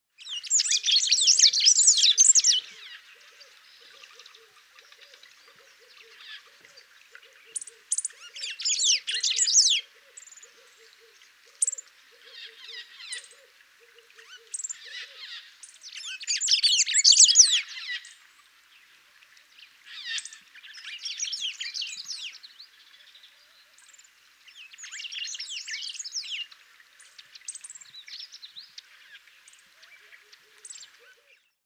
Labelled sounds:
Chestnut-crowned Sparrow-Weaver (Plocepasser superciliosus)
- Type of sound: call, song
- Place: Melka Ghebdu, Ethiopia
- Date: 2015-12-04 9:00